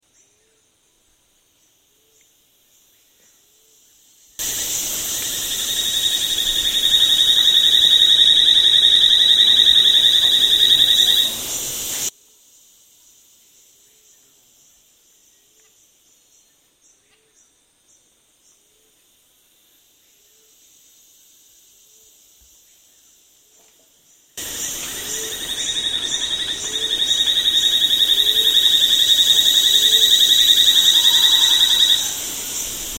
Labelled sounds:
Blue Paradise Flycatcher (Terpsiphone cyanescens)
- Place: Near Sabang, Palawan, Philippines
- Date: 2009-04-24 11:00